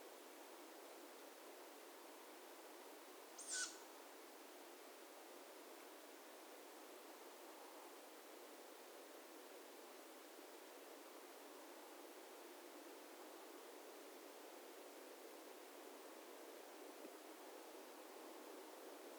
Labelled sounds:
Tawny Owl (Strix aluco)
- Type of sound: begging call